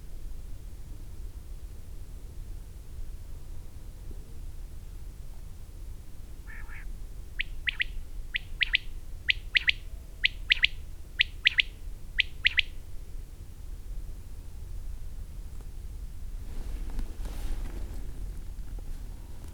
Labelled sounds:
Common Quail (Coturnix coturnix)
- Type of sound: song